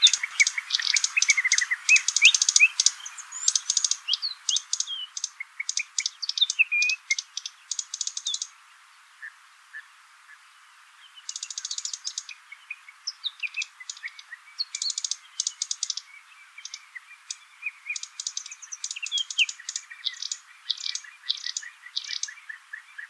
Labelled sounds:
Neddicky (Cisticola fulvicapilla)
- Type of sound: call
- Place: Nala Local Municipality, Lejweleputswa, Free State, South Africa
- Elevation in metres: 1300
- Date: 2020-03-26 06:00
- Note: Calling from thick riverine bush